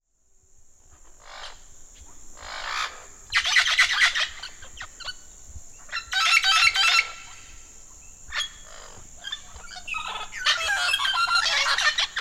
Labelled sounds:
Northern Mealy Amazon (Amazona guatemalae)
- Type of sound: call
- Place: Selva Bananito, Limón, Costa Rica
- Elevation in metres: 70
- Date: 2021-10-13 06:13
- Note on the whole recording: Calls from a pair, perched in a tall tree adjacent to pasture